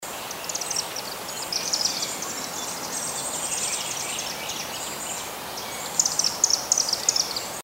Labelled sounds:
Chimney Swift (Chaetura pelagica)
- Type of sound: call
- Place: Knoxville, Tennessee, United States
- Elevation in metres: 100
- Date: 2012-05-15